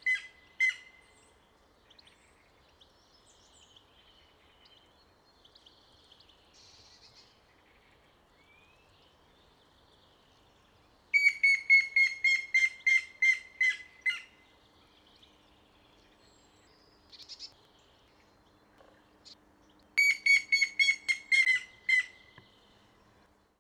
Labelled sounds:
Grey-headed Woodpecker (Picus canus)
- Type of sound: song